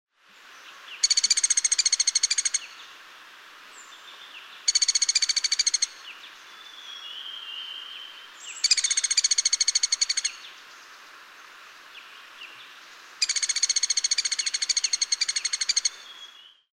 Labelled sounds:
Rufous-bellied Woodpecker (Dendrocopos hyperythrus)
- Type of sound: call
- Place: Eagle Nest, Lama camp area, Arrunachal Pradesh, India
- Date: 2018-03-29 18:00